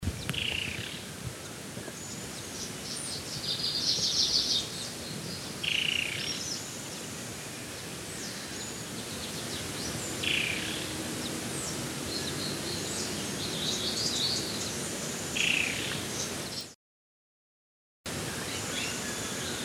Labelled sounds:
Grey-headed Antbird (Ampelornis griseiceps)
- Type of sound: call, song
- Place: Loja: Bosque de Hanne, 2 km WSW Utuana, Ecuador
- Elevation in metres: 2450
- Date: 2000-04-21 06:30